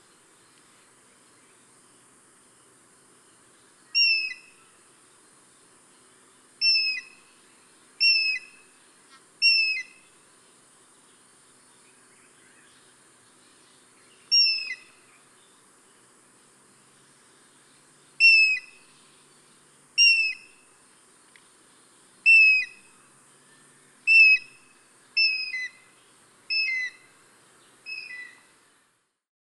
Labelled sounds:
African Grey Hornbill (Lophoceros nasutus)
- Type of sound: call